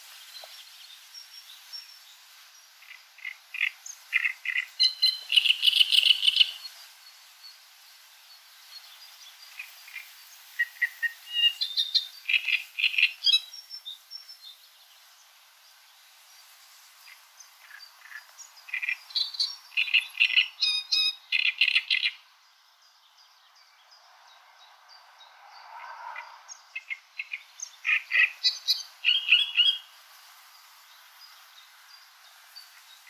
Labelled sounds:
Great Reed Warbler (Acrocephalus arundinaceus)
- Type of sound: song